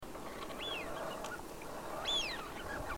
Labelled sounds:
Eurasian Wigeon (Mareca penelope)
- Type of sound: call
- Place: Ouse Washes, Cambridgeshire, United Kingdom
- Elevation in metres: 0
- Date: 2012-02-02 14:00